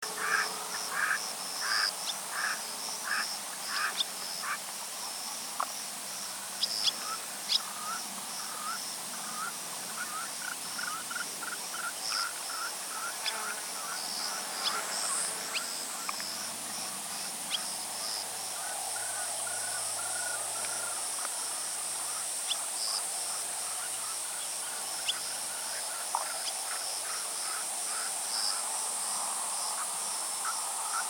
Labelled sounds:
Barn Swallow (Hirundo rustica)
- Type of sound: call
- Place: Benfontijn Gamereserve, Lejweleputswa, Free State, South Africa
- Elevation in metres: 1200
- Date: 2013-01-04